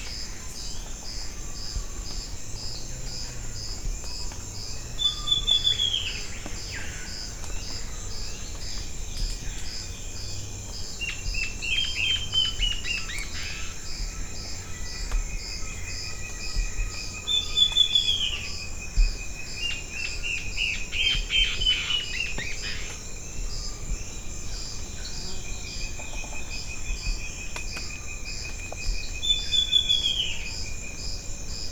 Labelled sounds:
Southern Chestnut-tailed Antbird (Sciaphylax hemimelaena)
- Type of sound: song